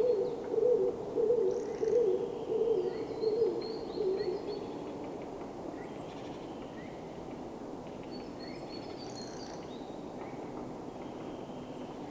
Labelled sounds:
Stock Dove (Columba oenas)
- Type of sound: song